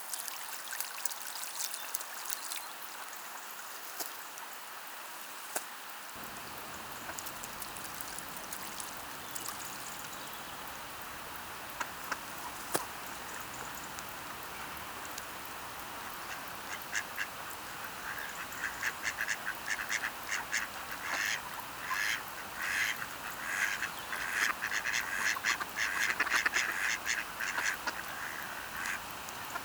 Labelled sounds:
Mallard (Anas platyrhynchos)